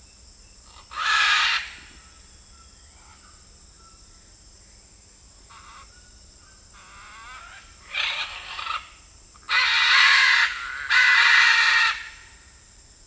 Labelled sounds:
Red-and-green Macaw (Ara chloropterus)
- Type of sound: call